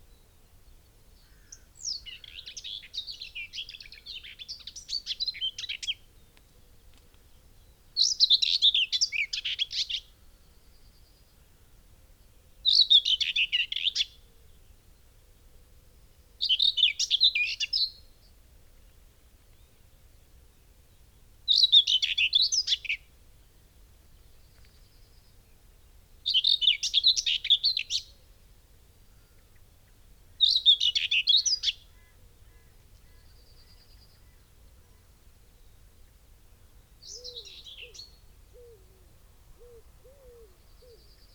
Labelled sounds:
Common Whitethroat (Curruca communis)
- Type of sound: call, song
- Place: Ryedale District (near Helperthorpe), North Yorkshire, England, United Kingdom
- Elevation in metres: 80
- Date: 2014-06-30 05:10